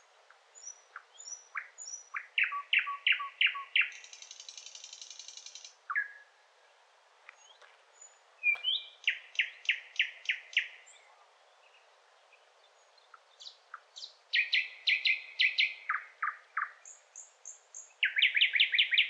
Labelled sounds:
Thrush Nightingale (Luscinia luscinia)
- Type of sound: song